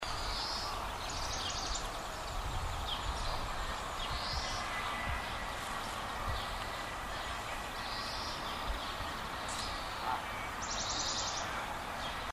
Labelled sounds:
Western Bonelli's Warbler (Phylloscopus bonelli)
- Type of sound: song
- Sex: male
- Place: parque del alamillo, sevilla, andalucía, Spain
- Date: 2015-04-15
- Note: A migrant male. Urban park with natural vegetation and two lagoons. un macho migratorio en descanso. Un gran parque periurbano con dos lagunas y vegetación autóptona